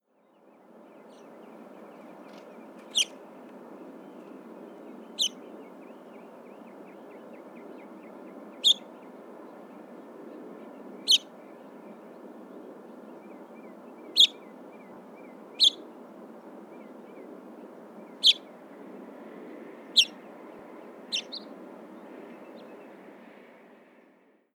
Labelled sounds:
House Finch (Haemorhous mexicanus)
- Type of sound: call
- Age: adult
- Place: Templeton, San Luis Obispo County, California, United States
- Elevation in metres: 260
- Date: 2022-07-16 9:46
- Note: Microphone set up on roof through window ceiling vent, left to record remotely. (Sennheiser ME66 shotgun mic, Marantz PMD 661)